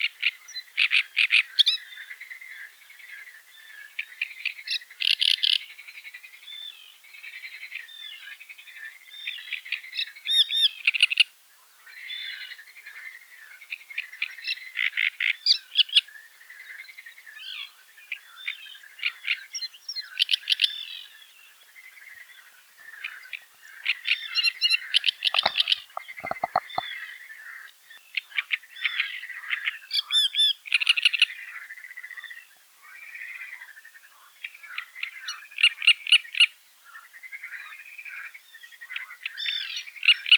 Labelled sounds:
Great Reed Warbler (Acrocephalus arundinaceus)
- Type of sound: song